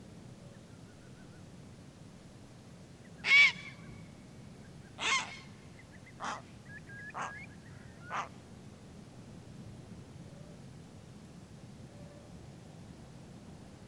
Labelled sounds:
Grey Heron (Ardea cinerea)
- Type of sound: nocturnal flight call
- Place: Ballyvoge, Cork, County Cork, Ireland
- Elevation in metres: 50
- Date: 2022-06-21 02:00